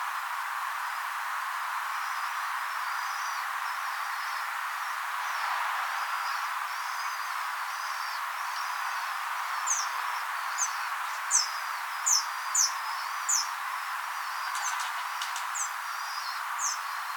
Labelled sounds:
European Serin (Serinus serinus)
- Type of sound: call
- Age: juvenile
- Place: Saint-Ouen, Seine-Saint-Denis, Île-de-France, France
- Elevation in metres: 40
- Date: 2021-06-04 17:00
- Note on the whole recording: call for food of juvenile